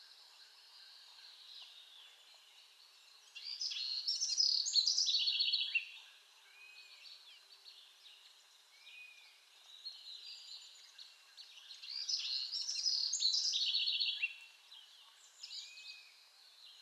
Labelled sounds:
House Wren (Troglodytes aedon)
- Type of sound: song